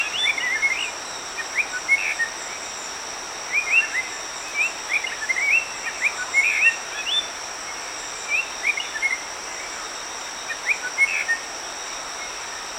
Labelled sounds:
Yellow-browed Bulbul (Acritillas indica)
- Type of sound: song
- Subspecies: guglielmi
- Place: Kudawa town, Ratnapura, Sabaragamuwa Province, Sri Lanka
- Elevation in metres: 300
- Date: 2016-12-04 06:30